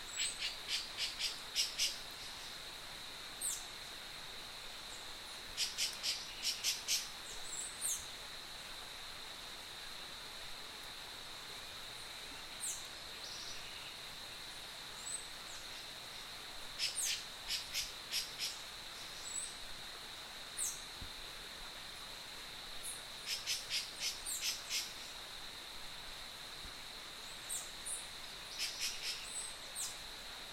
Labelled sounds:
Pale-breasted Thrush (Turdus leucomelas)
- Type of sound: call
- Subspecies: leucomelas
- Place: Rio Bonito de Baixo - Nova Friburgo - RJ, Brazil
- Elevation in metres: 850
- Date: 2016-05-08 06:45